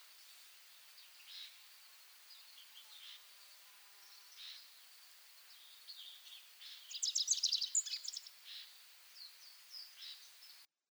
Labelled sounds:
Rufous-crowned Sparrow (Aimophila ruficeps)
- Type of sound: song